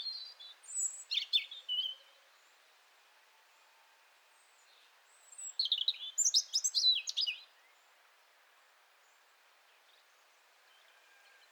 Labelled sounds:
European Robin (Erithacus rubecula)
- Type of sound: song